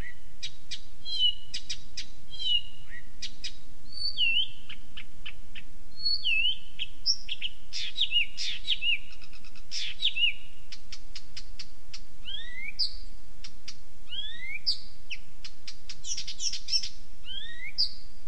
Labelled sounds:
Blyth's Reed Warbler (Acrocephalus dumetorum)
- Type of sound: song